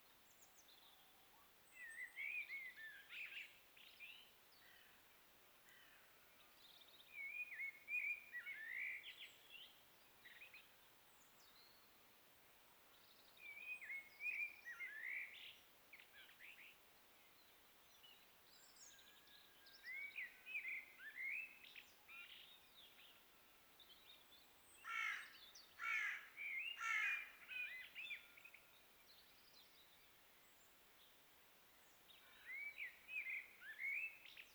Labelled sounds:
Common Blackbird (Turdus merula)